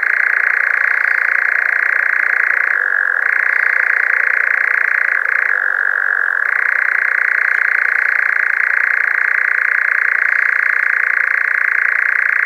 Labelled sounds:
European Nightjar (Caprimulgus europaeus)
- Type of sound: song